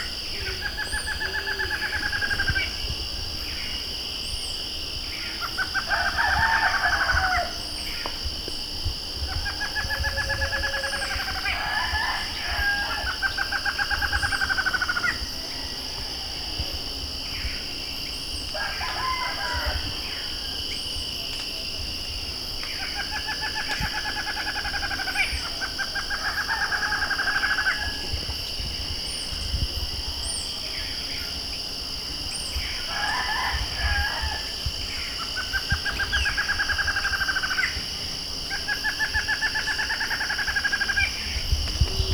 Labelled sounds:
Lined Antshrike (Thamnophilus tenuepunctatus)
- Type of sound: song